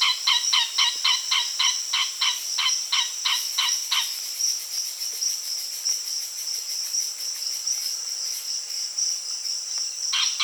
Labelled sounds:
Sulphur-bellied Tyrant-Manakin (Neopelma sulphureiventer)
- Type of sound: call